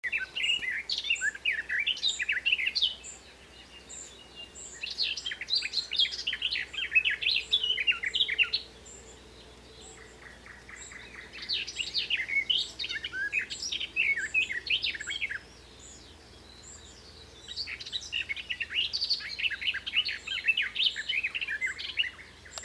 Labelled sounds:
Garden Warbler (Sylvia borin)
- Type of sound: song
- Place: Smiltene, Smiltenes pilsēta, Smiltene Municipality, Latvia
- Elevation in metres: 110
- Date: 2016-05-25 07:00